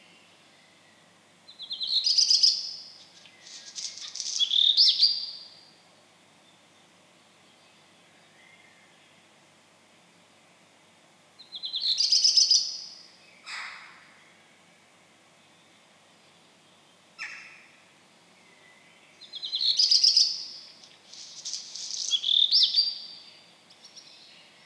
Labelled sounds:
Black Redstart (Phoenicurus ochruros)
- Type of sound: nocturnal flight call